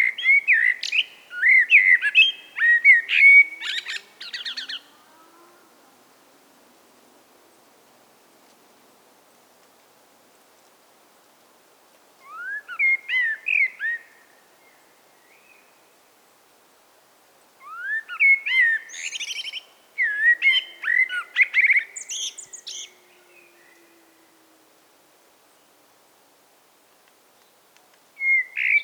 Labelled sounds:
Common Blackbird (Turdus merula)
- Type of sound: song